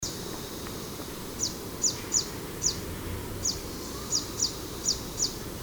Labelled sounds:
Crimson-backed Sunbird (Leptocoma minima)
- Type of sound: call
- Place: Sancordem VP (near Surla), South Goa, Goa, India
- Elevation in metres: 90
- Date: 2014-05-09 11:30